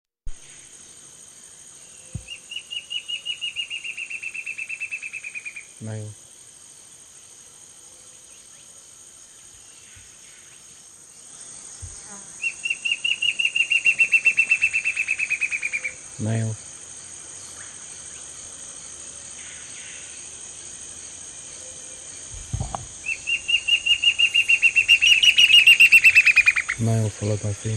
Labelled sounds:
Black-tailed Antbird (Myrmoborus melanurus)
- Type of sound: song
- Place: nr Cumaceba Lodge, S bank Amazon River, Peru
- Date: 2006-01-31
- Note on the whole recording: both sexes, spoken onto the tape which is which